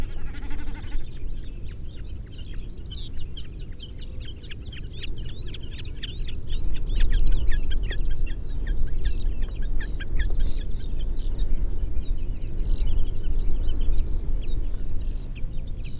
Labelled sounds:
Common Snipe (Gallinago gallinago)
- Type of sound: call, song
- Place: Argyll and Bute, Scotland, United Kingdom
- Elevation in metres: 0
- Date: 2018-05-24 06:17